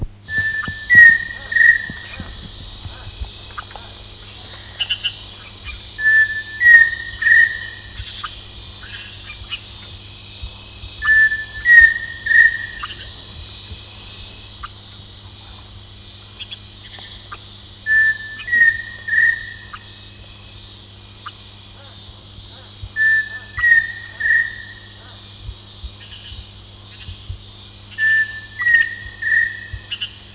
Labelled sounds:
Pheasant Cuckoo (Dromococcyx phasianellus)
- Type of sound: song
- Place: Cocha Cashu Biological Station, Manu National Park, Peru
- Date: 2001-09-08
- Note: Habitat: Evergreen lowland forest, Flood plain forest. Ref: CC6B235